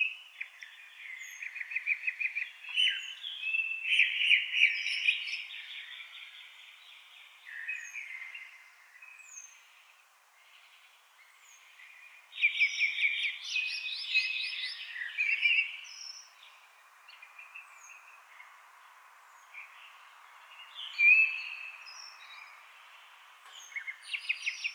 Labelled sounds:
Chinese Blackbird (Turdus mandarinus)